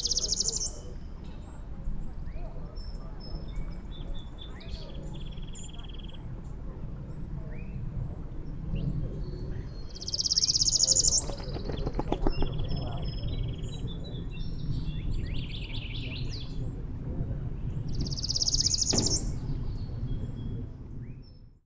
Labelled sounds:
Northern Parula (Setophaga americana)
- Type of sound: song